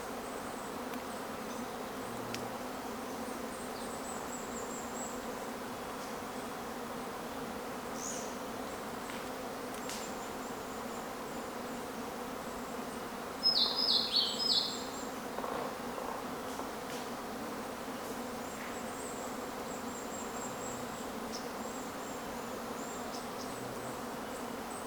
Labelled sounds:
Eastern Crowned Warbler (Phylloscopus coronatus)
- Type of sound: song